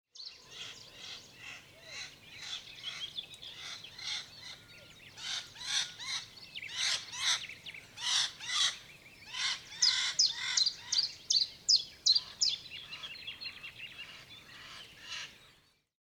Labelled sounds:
Eurasian Jay (Garrulus glandarius)
- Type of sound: call
- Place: Darkesh, Maneh Va Samalqan, North Khorasan Province, Iran
- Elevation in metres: 1400
- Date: 2022-04-30 06:15